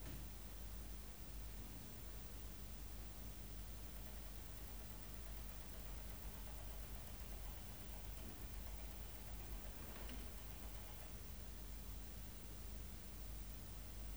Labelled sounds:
Fuss' Bright Bush-cricket (Poecilimon fussii)
- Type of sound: calling song
- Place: Budapest, Hungary
- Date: 1991-08-08